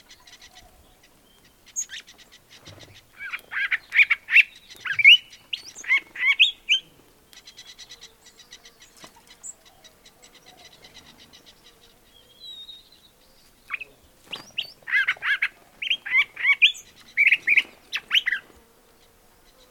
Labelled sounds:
Curve-billed Thrasher (Toxostoma curvirostre)
- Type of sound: song